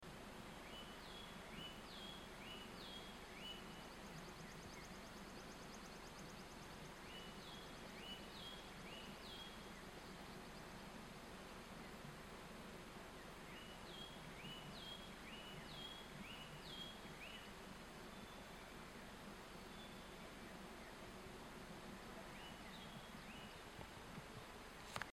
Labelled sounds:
Satin Flycatcher (Myiagra cyanoleuca)
- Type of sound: call
- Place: Wirrawilla Rainforest walk, Toolangi, Victoria, Australia
- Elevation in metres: 650
- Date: 2016-01-03 12:00
- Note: A bird calling from a forest ridge